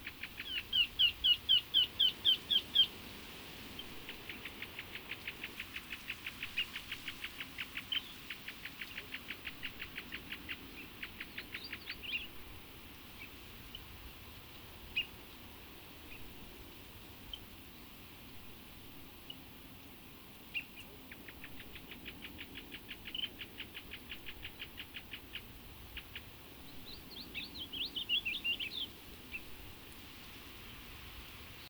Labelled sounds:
Serra Antwren (Formicivora serrana)